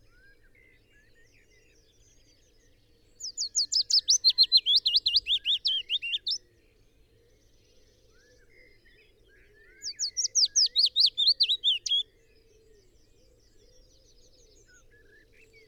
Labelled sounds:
Willow Warbler (Phylloscopus trochilus)
- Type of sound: song